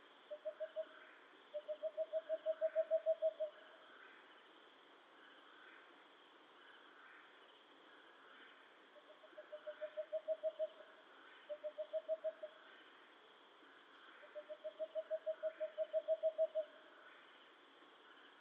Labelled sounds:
Whiskered Screech Owl (Megascops trichopsis)
- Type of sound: song